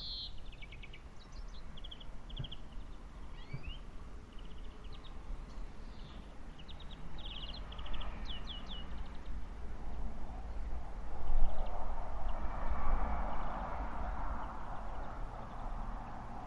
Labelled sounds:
European Greenfinch (Chloris chloris)